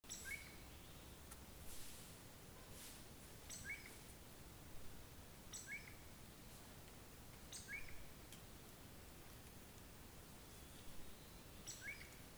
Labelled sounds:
Groove-billed Ani (Crotophaga sulcirostris)
- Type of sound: song
- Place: Loja, Ecuador
- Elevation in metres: 480
- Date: 2014-04-18 15:00